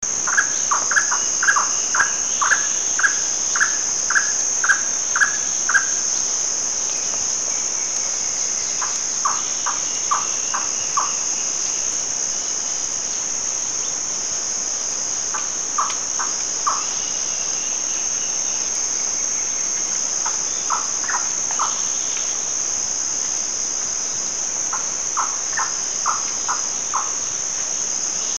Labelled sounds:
Manu Antbird (Cercomacra manu)
- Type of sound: call, song
- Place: Rio Azul - RC Amarakaeri (Madre de Dios), Peru
- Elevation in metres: 400
- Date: 2008-05-06 06:00